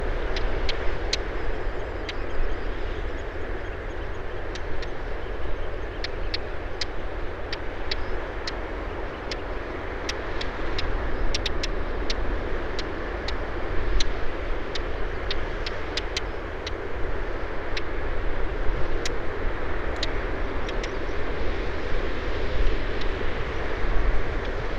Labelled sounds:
Northern Wheatear (Oenanthe oenanthe)
- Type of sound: alarm call, call
- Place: Tory Island, County Donegal, County Donegal, Ireland
- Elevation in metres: 10
- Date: 2021-06-05 13:00